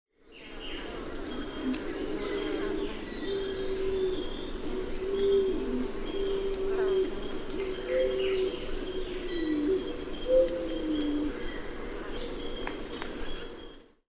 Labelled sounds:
Afep Pigeon (Columba unicincta)
- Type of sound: song
- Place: Nyamibe Forest (Bonkro), Ghana
- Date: 2022-03-21 10:00